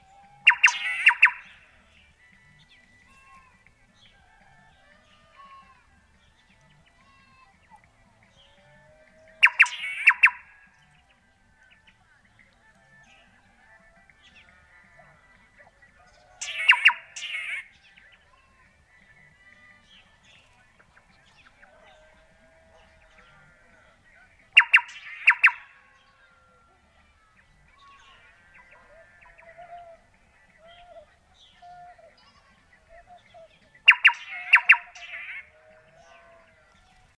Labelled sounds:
Crimson-breasted Shrike (Laniarius atrococcineus)